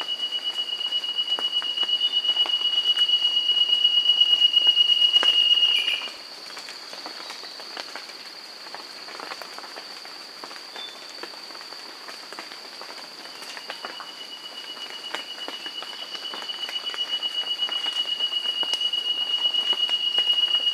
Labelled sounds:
Spotted Jewel-babbler (Ptilorrhoa leucosticta)
- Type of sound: song